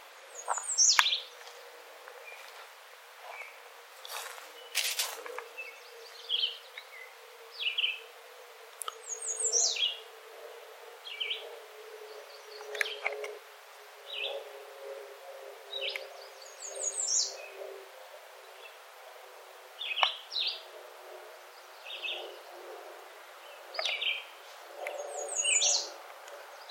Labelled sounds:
American Redstart (Setophaga ruticilla)
- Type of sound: song
- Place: Burrillville, Providence County, Rhode Island, United States
- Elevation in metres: 170
- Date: 2015-05-15 18:00